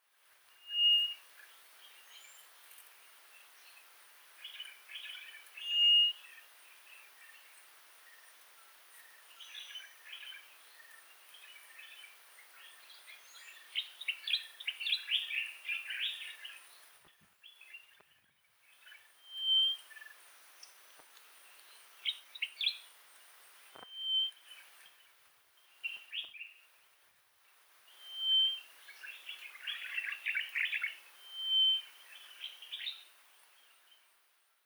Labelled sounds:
Violet-backed Starling (Cinnyricinclus leucogaster)
- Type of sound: call
- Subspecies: leucogaster
- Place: Kafountine, Bignona, Casamance, Senegal
- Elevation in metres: 5
- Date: 2019-05-19 09:00
- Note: calling from top of a dead tree